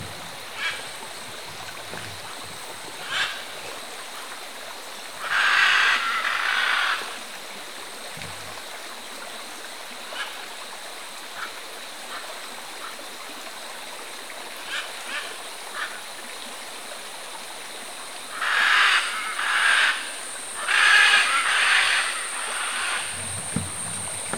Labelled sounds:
Blue-and-yellow Macaw (Ara ararauna)
- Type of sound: song
- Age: adult
- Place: Turbo, Antioquia, Colombia
- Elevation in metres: 40
- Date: 2022-09-25 06:30